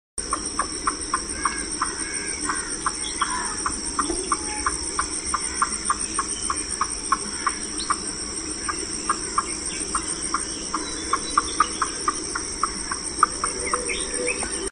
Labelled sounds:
White-breasted Waterhen (Amaurornis phoenicurus)
- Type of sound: call
- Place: Bardez (near Penha de França), North Goa, Goa, India
- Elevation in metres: 20
- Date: 2017-12-02 07:45